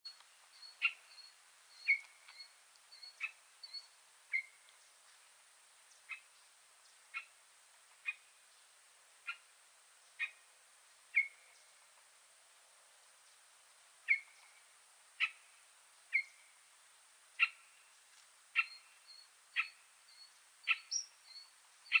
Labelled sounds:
Bullock's Oriole (Icterus bullockii)
- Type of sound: alarm call
- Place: San Bernardino National Wildlife Refuge, Cochise County, Arizona, United States
- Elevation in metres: 1100
- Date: 2012-05-31 08:49
- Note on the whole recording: fuss calls (two types) given at a Gray Hawk; 2nd recording of them